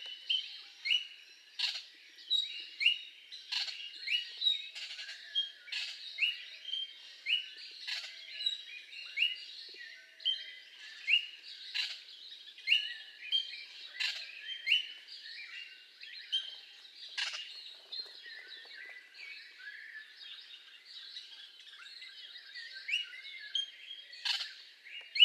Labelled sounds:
Streak-backed Oriole (Icterus pustulatus)
- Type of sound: dawn song